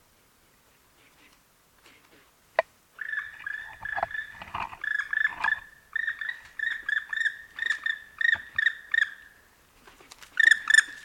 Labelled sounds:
Black Woodpecker (Dryocopus martius)